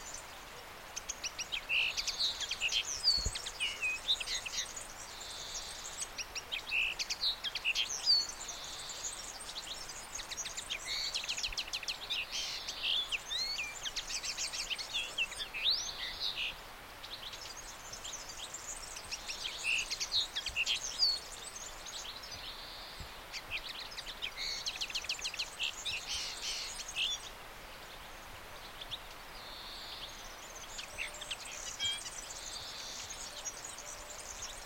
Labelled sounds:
Common Linnet (Linaria cannabina)
- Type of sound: song